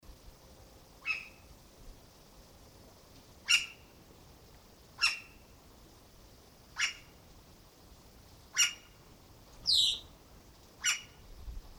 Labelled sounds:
Greater Yellownape (Chrysophlegma flavinucha)
- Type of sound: call
- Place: Sattal Ashram, Nainital, Uttarakhand, India
- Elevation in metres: 1400
- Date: 2016-12-21 06:45